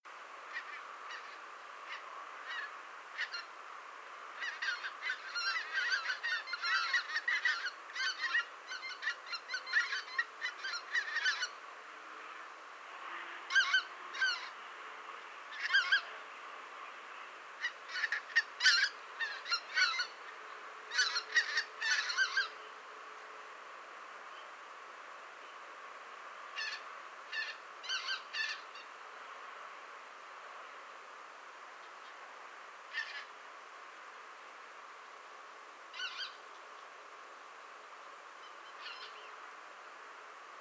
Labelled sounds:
Greater White-fronted Goose (Anser albifrons)
- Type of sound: nocturnal flight call
- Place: Bodegraven, Bodegraven-Reeuwijk, Zuid-Holland, Netherlands
- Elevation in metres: 0
- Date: 2020-11-18 18:26